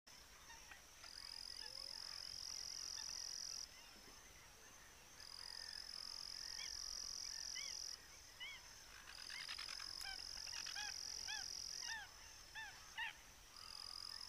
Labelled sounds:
Black-winged Stilt (Himantopus himantopus)
- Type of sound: alarm call, call
- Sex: female, male
- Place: brazo del este, sevilla, andalucía, Spain
- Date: 2016-03-29
- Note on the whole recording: Grupo en cortejo. El ecosistema consiste en una serie de canales de regadío inundados orlados de vegetación riparia como carrizos, juncos, eneas y tarajes. dichas acequias están diseñadas para inundar los campos de arroz de la zona que todavía están sin plantar. Además hay almajares, campos de cultivo y valdíos